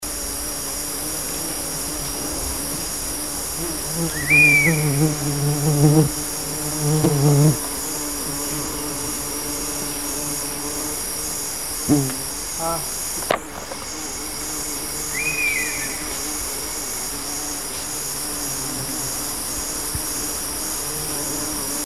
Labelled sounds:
Black Hawk-Eagle (Spizaetus tyrannus)
- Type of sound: song
- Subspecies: serus
- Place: Reserva La Forzosa (Vereda Roble arriba), Anori, Antioquia, Colombia
- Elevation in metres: 1800
- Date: 2000-06-04 10:00